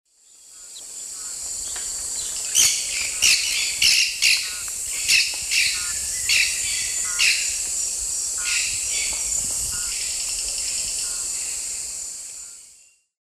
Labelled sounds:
Maroon-tailed Parakeet (Pyrrhura melanura)
- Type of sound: flight call, flight calls
- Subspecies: melanura
- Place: Loreto: between Iquitos and mouth of Río Napo, Peru
- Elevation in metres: 100